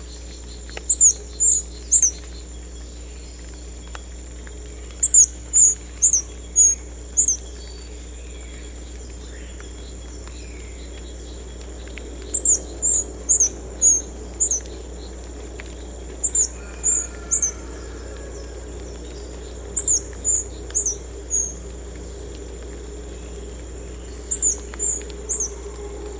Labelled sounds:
Rufous-tailed Hummingbird (Amazilia tzacatl)
- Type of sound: song